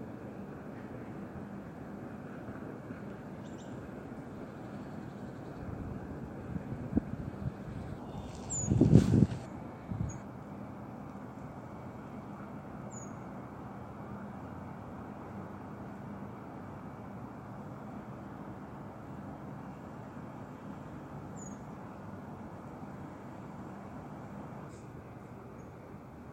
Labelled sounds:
Eurasian Treecreeper (Certhia familiaris)
- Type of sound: call